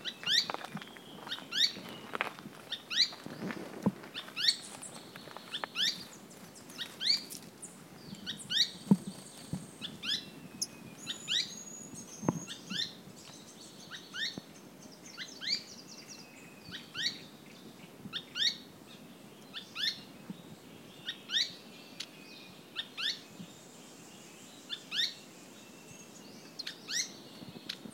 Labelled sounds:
Azara's Spinetail (Synallaxis azarae)
- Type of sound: song